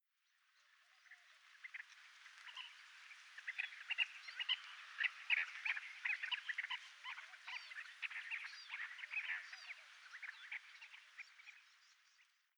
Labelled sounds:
Chestnut-bellied Sandgrouse (Pterocles exustus)
- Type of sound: call, flight call
- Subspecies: erlangeri
- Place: Oman, Mudayy
- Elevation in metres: 550
- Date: 2019-02-26 09:04